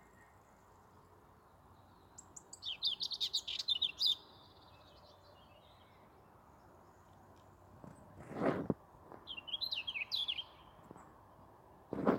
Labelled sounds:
Common Whitethroat (Curruca communis)
- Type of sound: song